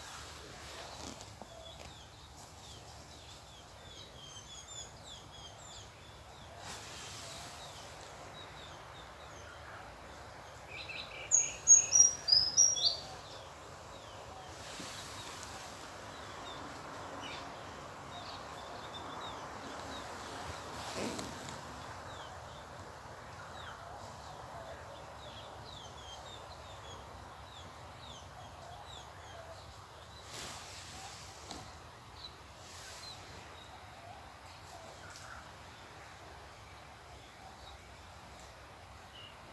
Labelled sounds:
Arafura Fantail (Rhipidura dryas)
- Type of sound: song